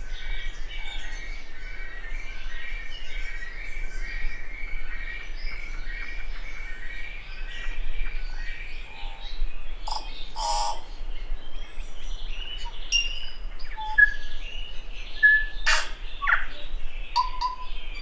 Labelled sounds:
Tui (Prosthemadera novaeseelandiae)
- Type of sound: song